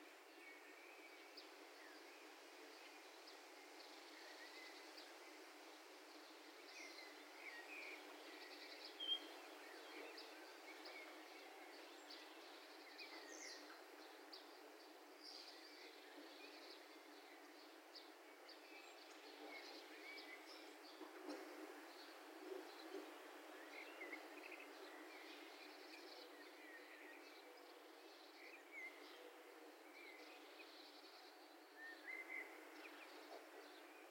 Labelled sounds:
House Sparrow (Passer domesticus)